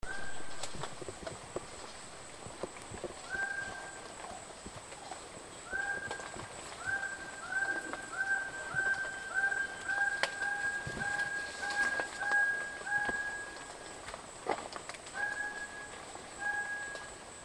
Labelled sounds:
Raggiana Bird-of-paradise (Paradisaea raggiana)
- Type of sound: call
- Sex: male
- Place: Kwatu Lodge, Ketu River (Elevala River tributary), Western Province, Papua New Guinea
- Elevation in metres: 40
- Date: 2013-08-03 15:00
- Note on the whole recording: A single male calling nicely mid-afternoon. I do not see Greater BoP upriver from Kiunga, they seem to be entirely Raggianas along the river system as such